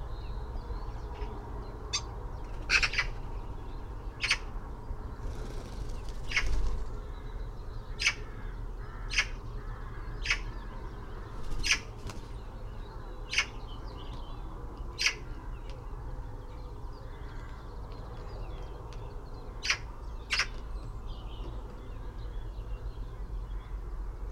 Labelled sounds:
Eurasian Magpie (Pica pica)
- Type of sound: call